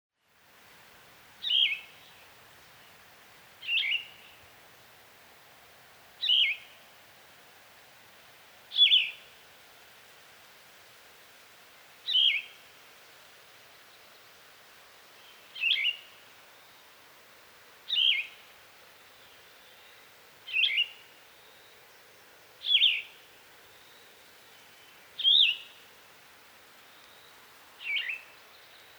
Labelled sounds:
Yellow-throated Vireo (Vireo flavifrons)
- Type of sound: song
- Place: Rice Lake NWR, Aitkin County, Minnesota, United States
- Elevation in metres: 380
- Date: 2011-05-26 18:12